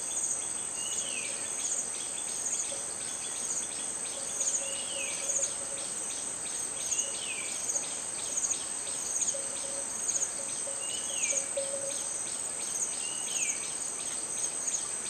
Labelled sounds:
Puff-throated Babbler (Pellorneum ruficeps)
- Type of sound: call